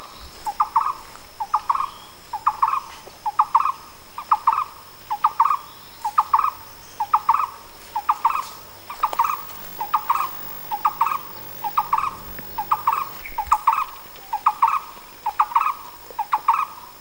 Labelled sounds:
Black-browed Barbet (Psilopogon oorti)
- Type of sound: song
- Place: Fraser's Hill, Pahang, Malaysia
- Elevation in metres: 1200
- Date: 2013-09-12 17:30